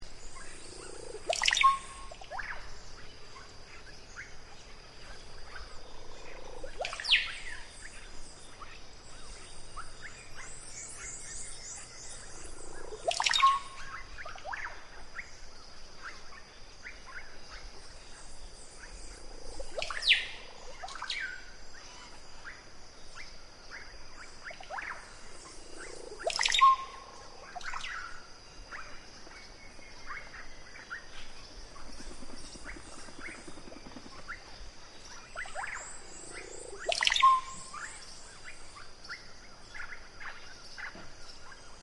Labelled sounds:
Russet-backed Oropendola (Psarocolius angustifrons)
- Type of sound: song
- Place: Manu Learning Center, Madre de Dios, Peru
- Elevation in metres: 500
- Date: 2011-05-29 06:34